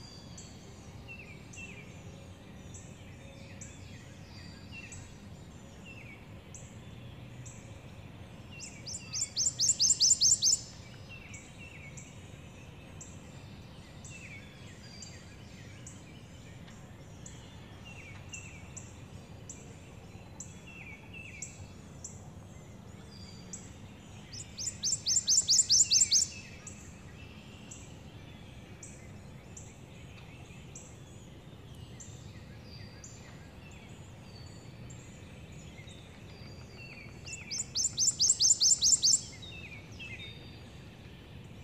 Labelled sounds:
Prothonotary Warbler (Protonotaria citrea)
- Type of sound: song